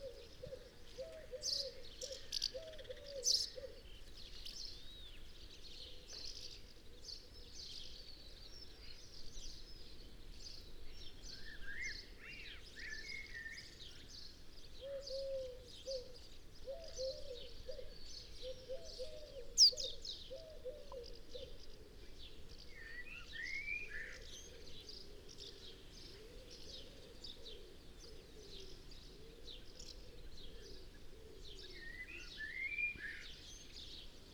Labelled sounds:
Common House Martin (Delichon urbicum)
- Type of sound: call, flight call
- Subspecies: urbicum
- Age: adult
- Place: Ryedale District (near Helperthorpe), North Yorkshire, England, United Kingdom
- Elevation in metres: 80
- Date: 2023-06-18 08:09
- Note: House martin call ... not edited ... background noise